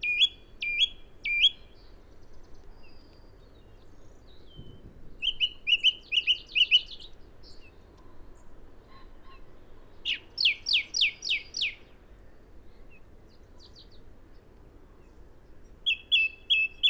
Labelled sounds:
Song Thrush (Turdus philomelos)
- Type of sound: song